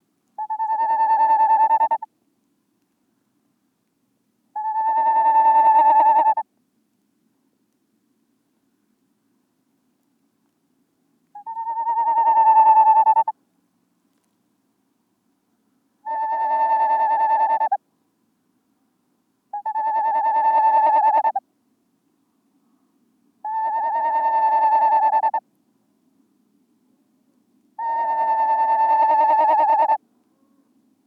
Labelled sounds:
Tawny Owl (Strix aluco)
- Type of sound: call
- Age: adult
- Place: near Hessay, York, England, United Kingdom
- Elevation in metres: 20
- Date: 2021-03-19 23:00
- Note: bubbling in nest cavity, presumed male but both visiting birds made this call, the other less so. very close, mic inside tree; notch filter 75Hz for hum